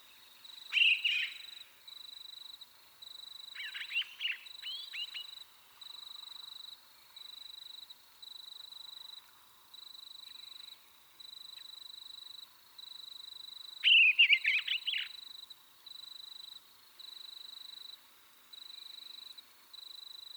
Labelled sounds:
Eastern Bluebird (Sialia sialis)